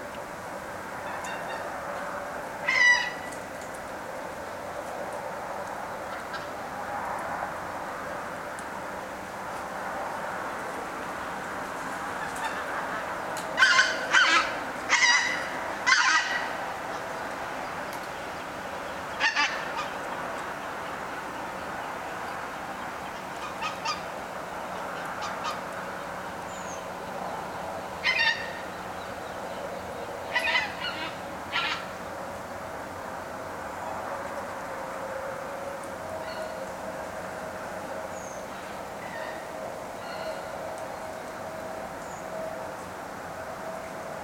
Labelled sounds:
Greater White-fronted Goose (Anser albifrons)
- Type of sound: nocturnal flight call